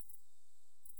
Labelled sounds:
Great Green Bush-cricket (Tettigonia viridissima)
- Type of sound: calling song
- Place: Amsterdam, Van Eeghenlaan, Netherlands
- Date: 2017-08-27 00:49